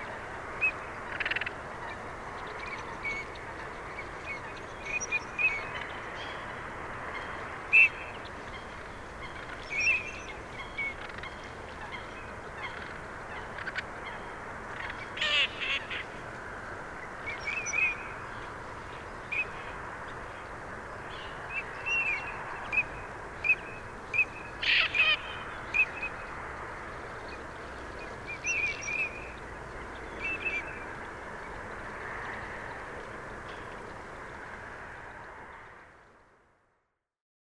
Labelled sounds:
Eurasian Teal (Anas crecca)
- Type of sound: call